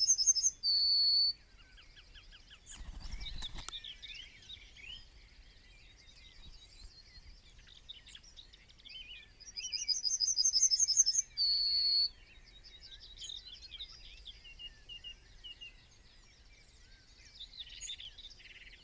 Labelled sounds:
Yellowhammer (Emberiza citrinella)